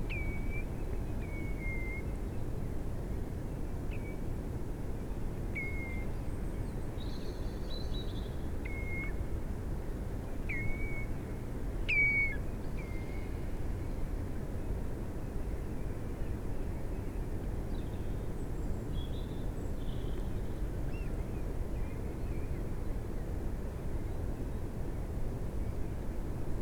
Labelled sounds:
Common Redshank (Tringa totanus)
- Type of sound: call